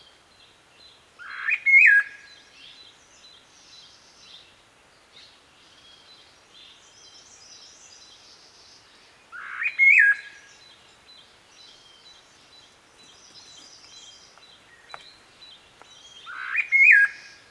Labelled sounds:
Silver-eared Laughingthrush (Trochalopteron melanostigma)
- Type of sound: song